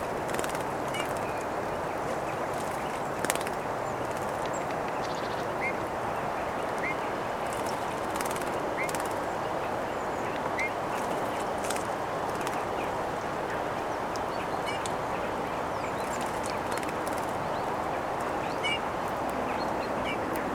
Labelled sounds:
Eurasian Bullfinch (Pyrrhula pyrrhula)
- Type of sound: wingbeats of bathing